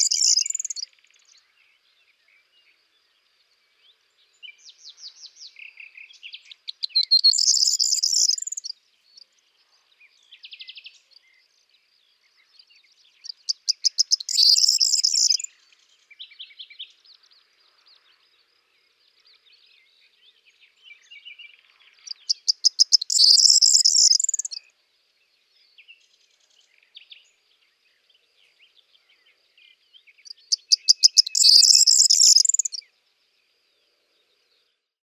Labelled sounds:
Corn Bunting (Emberiza calandra)
- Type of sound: song